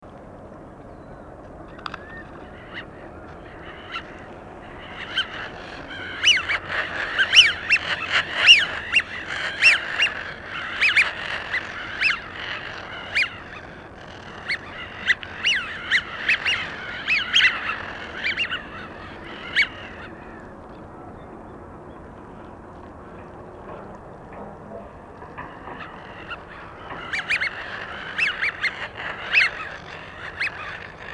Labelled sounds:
Eurasian Wigeon (Mareca penelope)
- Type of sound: call, wing noise
- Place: Hitotsusegawa, Miyazaki Prefecture, Japan
- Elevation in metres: 0
- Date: 2013-12-23 15:30